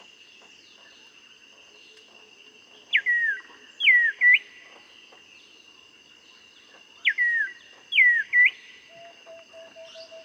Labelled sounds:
African Emerald Cuckoo (Chrysococcyx cupreus)
- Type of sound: song